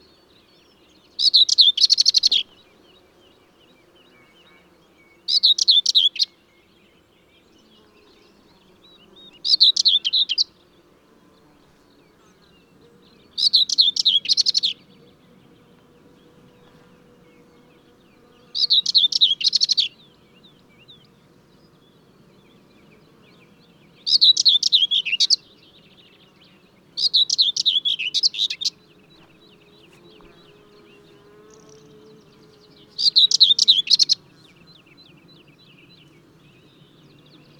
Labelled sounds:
Common Whitethroat (Curruca communis)
- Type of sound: song